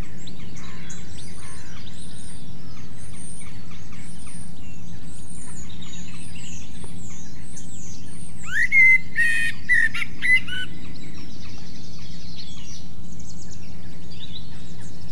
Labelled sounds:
Common Blackbird (Turdus merula)
- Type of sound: song